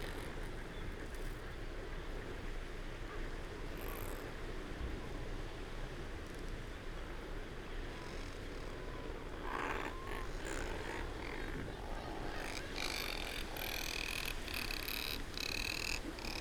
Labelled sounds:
Razorbill (Alca torda)
- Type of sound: call